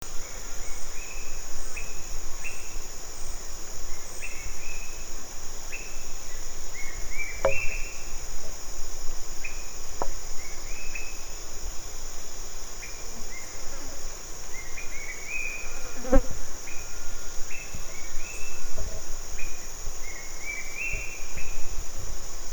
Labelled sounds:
Brown-crested Flycatcher (Myiarchus tyrannulus)
- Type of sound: call
- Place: Ramal Seringal Cachoeira, Xapuri, Acre, Brazil
- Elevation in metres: 260
- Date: 2013-06-24 07:30